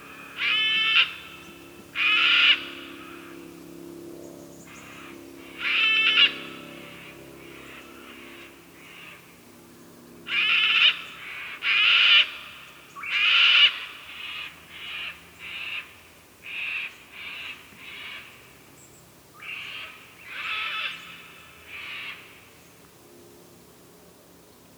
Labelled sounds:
Sulphur-crested Cockatoo (Cacatua galerita)
- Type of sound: call